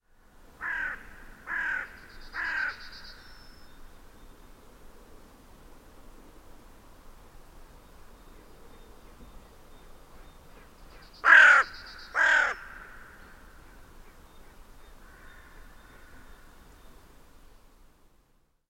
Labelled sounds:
Hooded Crow (Corvus cornix)
- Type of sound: call
- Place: Saukkolahti, Muuratjärvi, Jyväskylä, Central Finland, Finland
- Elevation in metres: 90
- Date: 2010-04-06 07:30